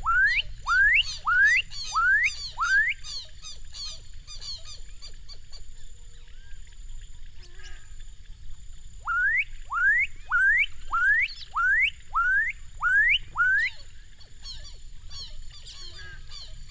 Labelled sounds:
Black-capped Donacobius (Donacobius atricapilla)